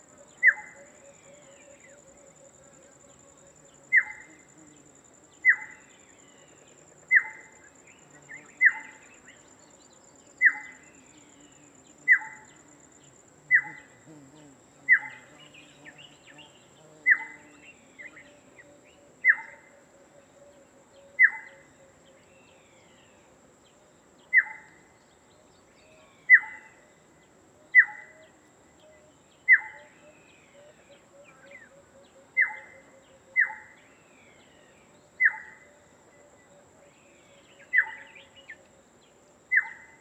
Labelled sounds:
Black-headed Oriole (Oriolus larvatus)
- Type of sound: call